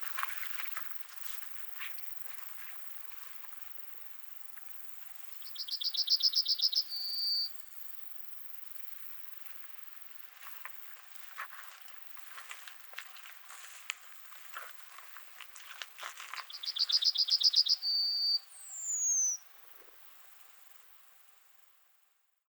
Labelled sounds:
Yellowhammer (Emberiza citrinella)
- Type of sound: song